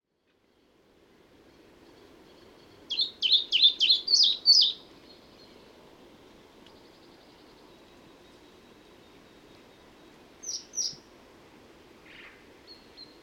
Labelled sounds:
European Pied Flycatcher (Ficedula hypoleuca)
- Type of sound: song
- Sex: male
- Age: adult
- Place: Alhagen våtmark, Nynäshamn, Södermanland, Sweden
- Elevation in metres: 20
- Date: 2023-06-03 10:00
- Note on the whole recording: Adult on breeding territory, singing around a nestbox in deciduous woodland